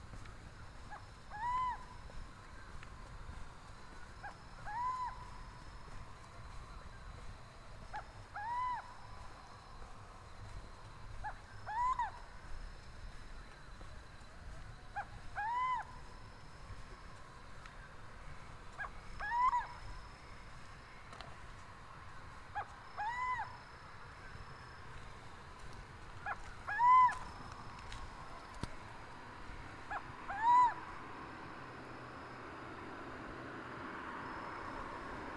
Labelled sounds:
Burrowing Owl (Athene cunicularia)
- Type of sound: song